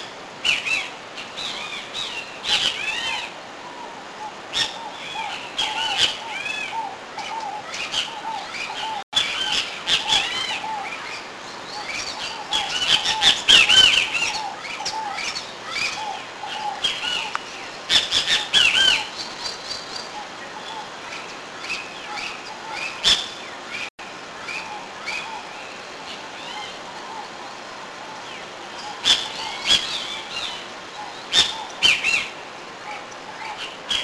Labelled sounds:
Great Kiskadee (Pitangus sulphuratus)
- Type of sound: song